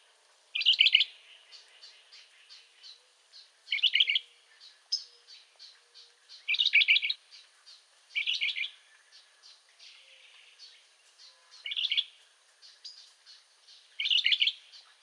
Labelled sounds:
Crissal Thrasher (Toxostoma crissale)
- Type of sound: call